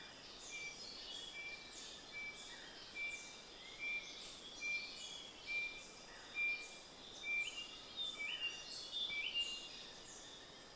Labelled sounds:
Stripe-breasted Wren (Cantorchilus thoracicus)
- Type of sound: song
- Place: TCU Research Station, Costa Rica
- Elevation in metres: 700
- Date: 2011-03-18 06:20
- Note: same pair as 93200, slighly different duet